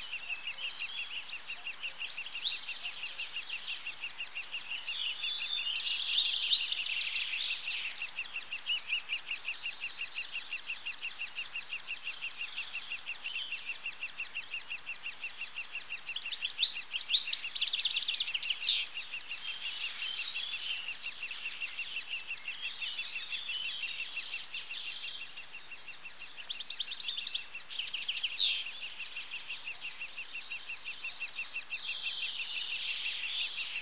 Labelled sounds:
Great Spotted Woodpecker (Dendrocopos major)
- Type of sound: begging call